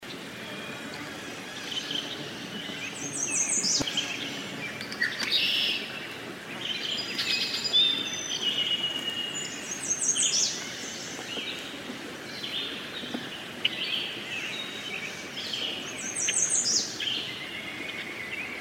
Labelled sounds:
American Redstart (Setophaga ruticilla)
- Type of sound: song
- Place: Caroline (near Brooktondale), Tompkins County, New York, United States
- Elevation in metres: 420
- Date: 2018-06-29 08:00